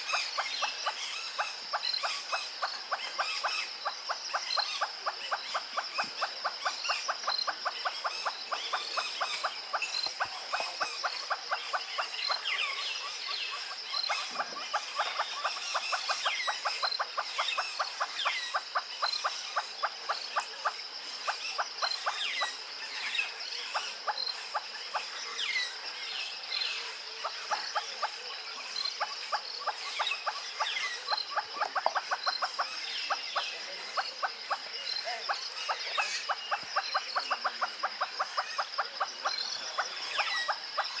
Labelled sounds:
Northern Red-billed Hornbill (Tockus erythrorhynchus)
- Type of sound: call